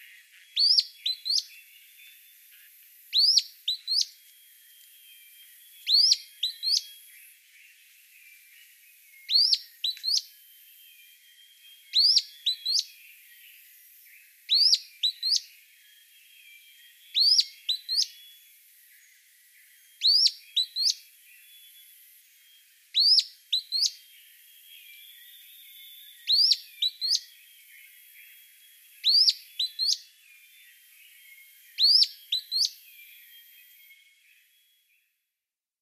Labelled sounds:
Grey-bellied Spinetail (Synallaxis cinerascens)
- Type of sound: song
- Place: Sao Bernardo, lower Pico da Caledônia, Nova Friburgo, RJ, Brazil
- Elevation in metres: 1500
- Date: 2015-10-01 15:00